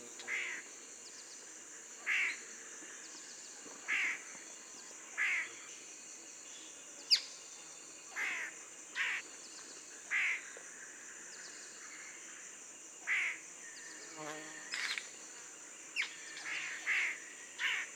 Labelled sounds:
Red-billed Helmetshrike (Prionops caniceps)
- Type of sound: call